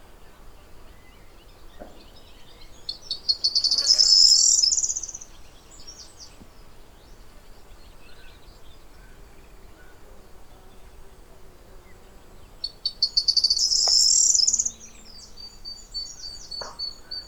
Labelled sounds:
Corn Bunting (Emberiza calandra)
- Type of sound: song